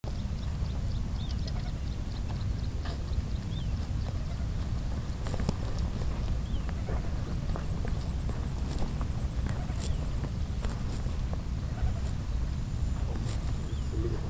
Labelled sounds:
Pheasant-tailed Jacana (Hydrophasianus chirurgus)
- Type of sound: call, flight call
- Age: adult
- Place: Siem Reab (near Phnom Krom), Siem Reap, Siem Reap Province, Cambodia
- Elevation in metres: 100
- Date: 2023-02-13 09:00
- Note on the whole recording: Calling among the lotus lilies, flight call at end